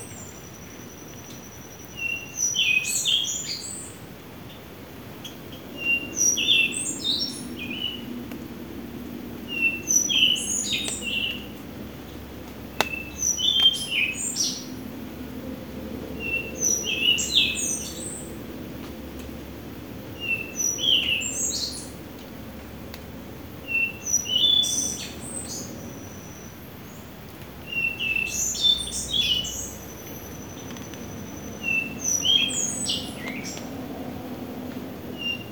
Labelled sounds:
Rufous-brown Solitaire (Cichlopsis leucogenys)
- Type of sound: song
- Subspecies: chubbi
- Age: adult
- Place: 3 km NE of Junin, Barbacoas, Nariño, Colombia
- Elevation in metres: 950
- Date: 2023-07-09 12:13